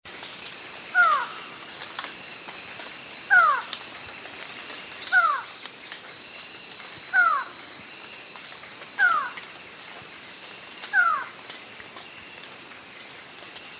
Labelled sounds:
White-shouldered Antshrike (Thamnophilus aethiops)
- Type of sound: call
- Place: Estação Ecológica de Murici, Murici, Alagoas, Brazil
- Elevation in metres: 600
- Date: 2017-04-14 5:55
- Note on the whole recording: DCB 732-16, after imitation